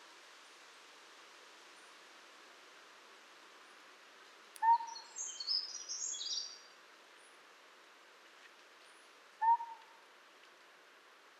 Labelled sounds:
Blue-throated Motmot (Aspatha gularis)
- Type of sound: call